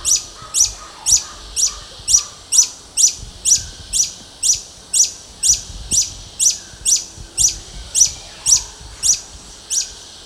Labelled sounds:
Long-billed Hermit (Phaethornis longirostris)
- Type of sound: song